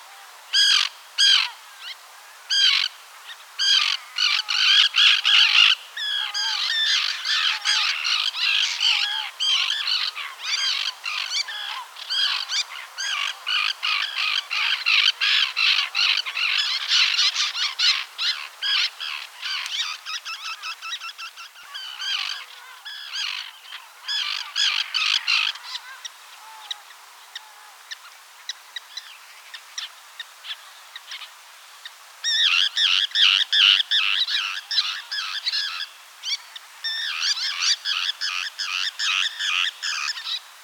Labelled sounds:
Common Tern (Sterna hirundo)
- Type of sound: call
- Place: Orbetello lagoon, Orbetello, Italy
- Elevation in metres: 0
- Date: 2005-06-07 06:00